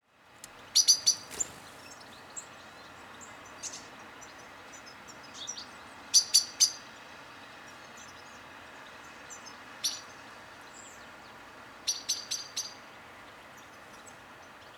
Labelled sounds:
Common Blackbird (Turdus merula)
- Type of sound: call
- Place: Cordes-sur-Ciel, Tarn, Occitanie, France
- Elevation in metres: 280
- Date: 2022-01-19 09:00
- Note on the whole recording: High-pass filtered. fr2 + em272 stereo clippy xlr